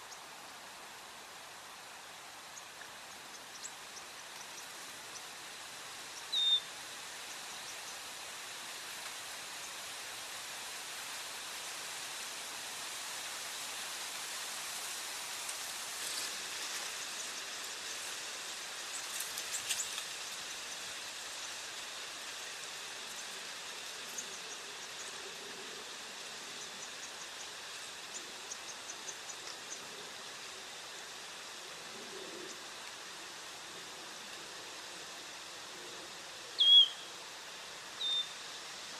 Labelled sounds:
Wood Warbler (Phylloscopus sibilatrix)
- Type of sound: call